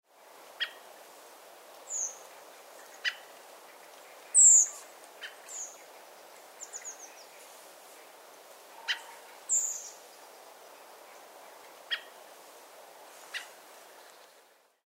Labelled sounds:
Redwing (Turdus iliacus)
- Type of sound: call
- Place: Netherlands Zorgvliet, Den Haag, ZH, Netherlands
- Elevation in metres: 4
- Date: 2012-02-05 09:25